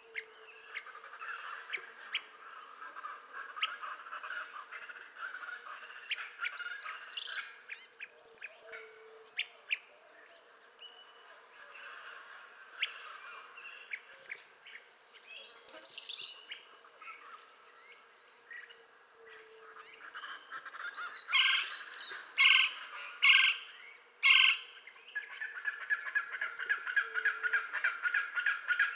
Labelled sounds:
Northern Beardless Tyrannulet (Camptostoma imberbe)